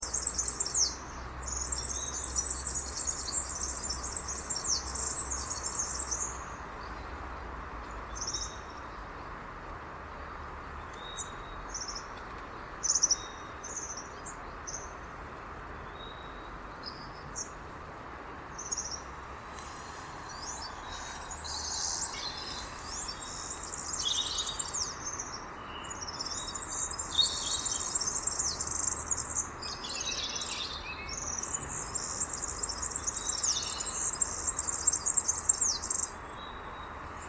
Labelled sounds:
European Serin (Serinus serinus)
- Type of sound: song
- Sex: male
- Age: adult
- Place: Praça das Fontainhas, São Vicente (near Braga), Braga, Braga, Portugal
- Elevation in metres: 190
- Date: 2023-03-29 12:20